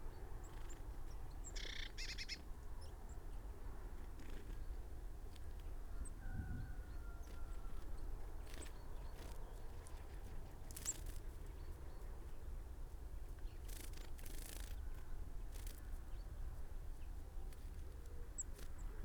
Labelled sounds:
Eurasian Blue Tit (Cyanistes caeruleus)